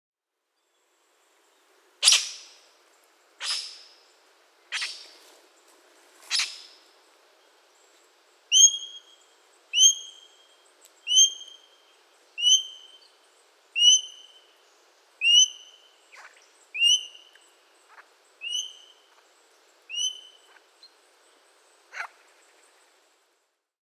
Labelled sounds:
Australian King Parrot (Alisterus scapularis)
- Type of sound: call, song
- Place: Mummel Gulf National Park, New South Wales, Australia
- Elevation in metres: 1200
- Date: 2020-06-25 08:00